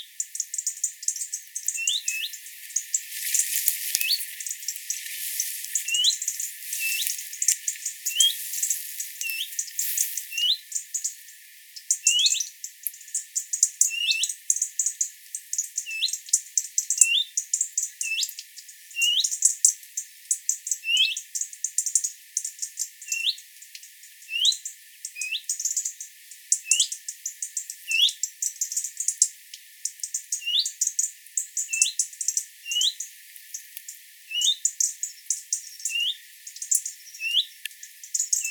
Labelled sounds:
Common Redstart (Phoenicurus phoenicurus)